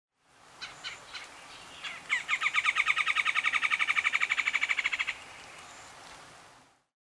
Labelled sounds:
Red-bellied Woodpecker (Melanerpes carolinus)
- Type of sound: call
- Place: Flamingo Campground, Everglades National Park, Florida, United States
- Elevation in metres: 0
- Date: 2014-05-24 11:19
- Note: from 1/2 dozen interacting in tree in campground with scattered trees